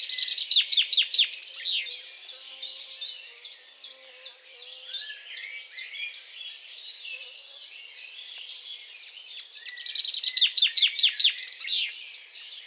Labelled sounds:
Common Chaffinch (Fringilla coelebs)
- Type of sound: song